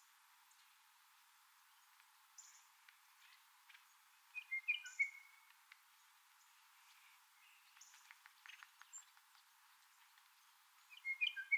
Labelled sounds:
Scott's Oriole (Icterus parisorum)